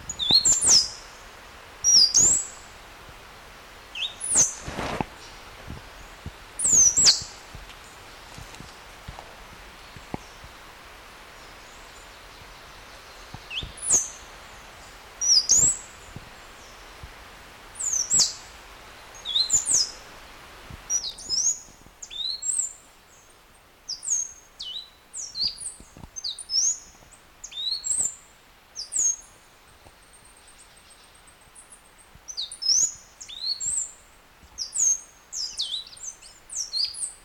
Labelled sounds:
Grey-browed Brushfinch (Arremon assimilis)